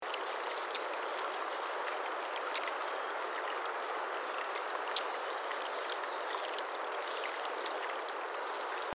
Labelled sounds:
Snowy-bellied Hummingbird (Saucerottia edward)
- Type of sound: call
- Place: Parque Metropolitano, Panama
- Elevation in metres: 50
- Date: 2009-03-17 10:00